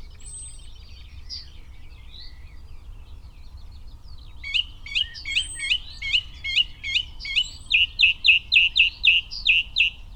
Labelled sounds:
Song Thrush (Turdus philomelos)
- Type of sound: song